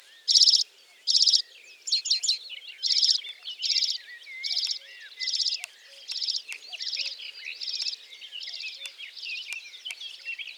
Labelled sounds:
Lesser Redpoll (Acanthis cabaret)
- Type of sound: song
- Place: Dithmarschen (near Heide), Schleswig-Holstein, Germany
- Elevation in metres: 0
- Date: 2019-06-05 18:30